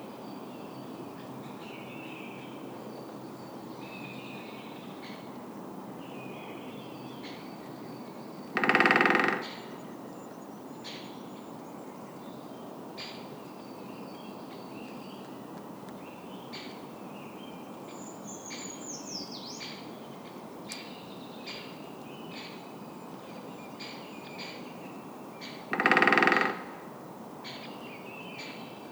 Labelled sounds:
Great Spotted Woodpecker (Dendrocopos major)